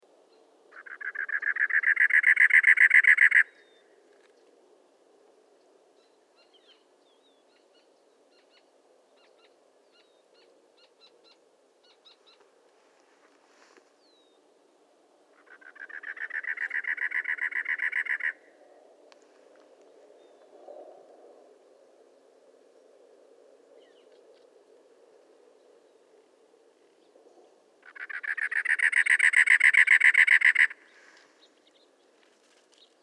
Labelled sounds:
Cactus Wren (Campylorhynchus brunneicapillus)
- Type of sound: call, song
- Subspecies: couesi
- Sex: male
- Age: adult
- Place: San Bernardino National Wildlife Refuge, Cochise County, Arizona, United States
- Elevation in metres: 1100
- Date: 2020-10-13 08:17
- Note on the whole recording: one and then a second bird singing and calling, the first (primary) 10-12 m up on exposed perches on top of isolated dead cottonwoods, the second (after 5:05) on top of a 2 m brush pile, a third faintly audible in the background toward the end; these and two others then flew out onto brushy flats; did not breed at this exact location and perhaps not likely to, probably dispersing birds from local area in drought conditions